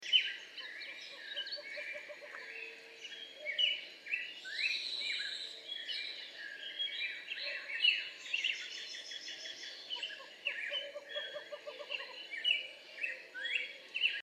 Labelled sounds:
Western Screech Owl (Megascops kennicottii)
- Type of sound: song
- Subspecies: vinaceus
- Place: Parque La Colorada, Álamos, Sonora, Mexico
- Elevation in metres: 400
- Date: 2019-07-26 05:18